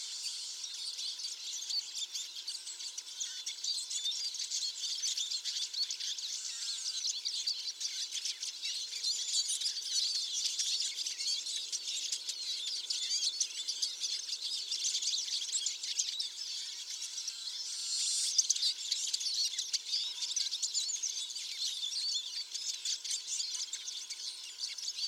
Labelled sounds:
Eurasian Siskin (Spinus spinus)
- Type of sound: subsong